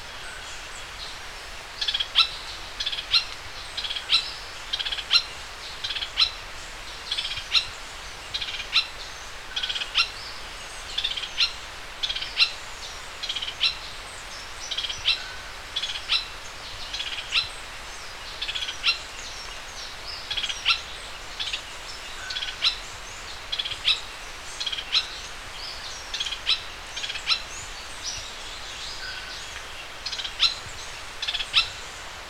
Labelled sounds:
Rufous-capped Spinetail (Synallaxis ruficapilla)
- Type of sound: song